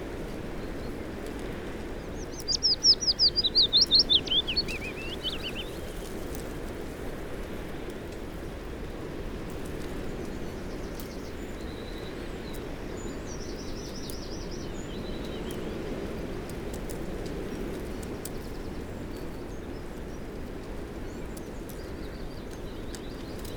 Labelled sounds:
Willow Warbler (Phylloscopus trochilus)
- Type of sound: song